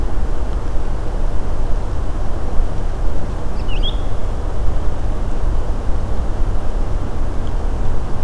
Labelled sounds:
Woodlark (Lullula arborea)
- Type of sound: nocturnal flight call
- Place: Arrondissement de Tulle (near Tulle), Corrèze, Nouvelle-Aquitaine, France
- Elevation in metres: 320
- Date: 2024-02-14 01:56